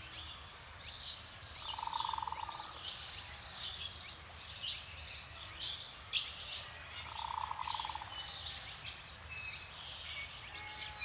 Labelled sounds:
Rufous Songlark (Cincloramphus mathewsi)
- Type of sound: song